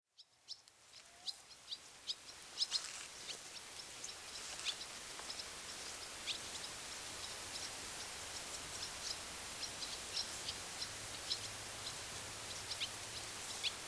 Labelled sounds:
Barn Swallow (Hirundo rustica)
- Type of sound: alarm call
- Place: Stasiopole, mazowieckie, Poland
- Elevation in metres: 250
- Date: 2009-08-15 10:00
- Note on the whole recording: resting birds and alarm calls when seeing and mobbing an Eurasian hobby